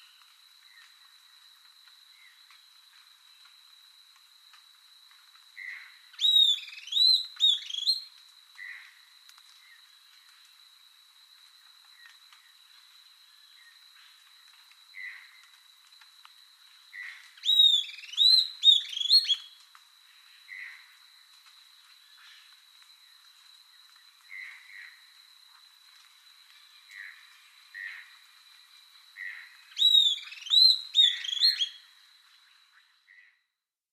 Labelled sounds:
Southern Antpipit (Corythopis delalandi)
- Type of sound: song